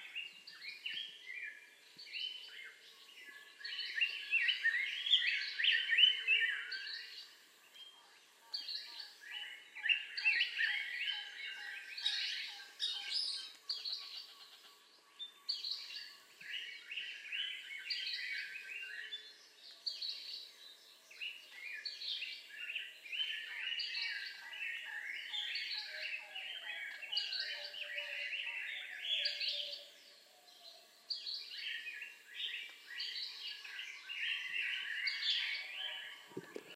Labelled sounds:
Yellow Grosbeak (Pheucticus chrysopeplus)
- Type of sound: dawn song